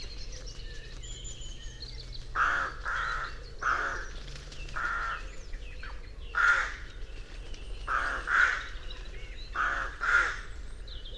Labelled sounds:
Rook (Corvus frugilegus)
- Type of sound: call, song
- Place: Ireland (near Buttevant), Cork, County Cork, Ireland
- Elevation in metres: 90
- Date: 2021-04-05 9:00